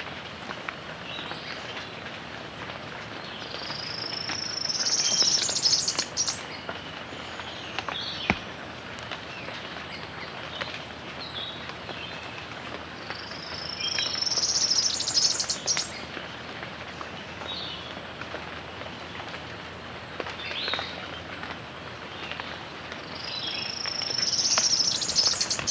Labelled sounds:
Three-striped Warbler (Basileuterus tristriatus)
- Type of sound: song